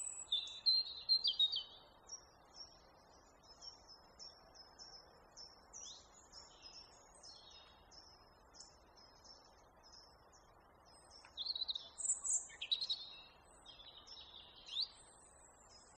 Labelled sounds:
European Robin (Erithacus rubecula)
- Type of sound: song